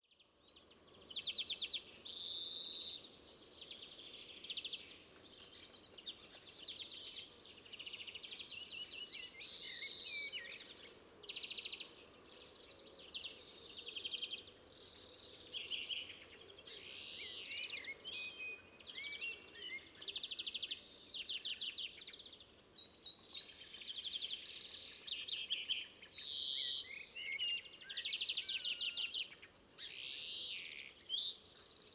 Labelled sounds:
European Greenfinch (Chloris chloris)
- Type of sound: call, song
- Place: La Moraña (near Arévalo), Ávila, Castile and León, Spain
- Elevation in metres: 800
- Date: 2022-05-07 11:00